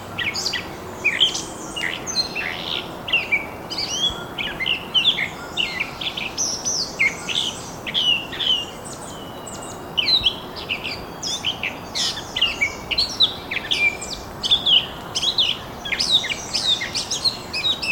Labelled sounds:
Grey Catbird (Dumetella carolinensis)
- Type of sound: song